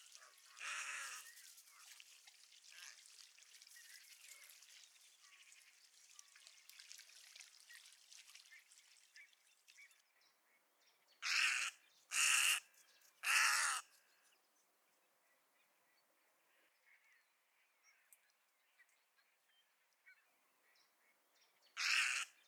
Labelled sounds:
Little Egret (Egretta garzetta)
- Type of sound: call